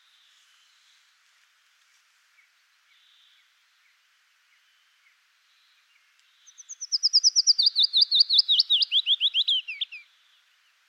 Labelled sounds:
Willow Warbler (Phylloscopus trochilus)
- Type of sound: song